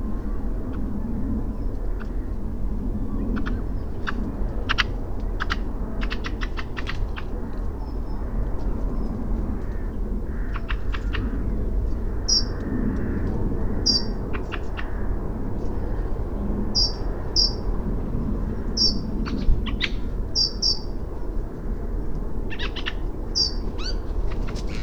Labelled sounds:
Fieldfare (Turdus pilaris)
- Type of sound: call
- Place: Tacumshin Lake (East End), County Wexford, Ireland
- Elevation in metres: 0
- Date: 2022-12-10 09:00